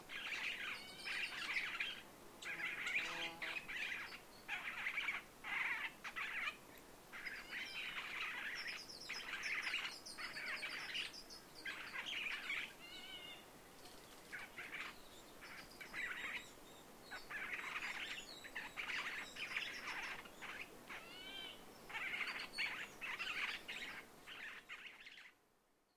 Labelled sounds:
Reunion Bulbul (Hypsipetes borbonicus)
- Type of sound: call, song
- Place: La Roche Ecrite Nature Reserve, Réunion, France
- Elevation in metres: 1500
- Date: 2019-03-09 13:00
- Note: Another bulbul "meowing" in the background